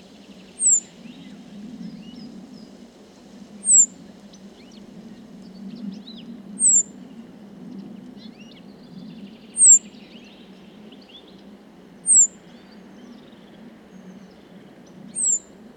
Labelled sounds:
Cirl Bunting (Emberiza cirlus)
- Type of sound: call